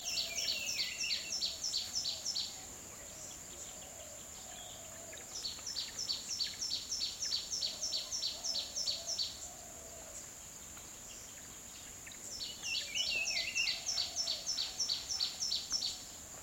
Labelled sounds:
Rufescent Prinia (Prinia rufescens)
- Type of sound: song
- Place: Bazarghat F.V., Karimganj, Assam, India
- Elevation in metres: 50
- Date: 2015-09-27 07:00
- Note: Calling from undergrowth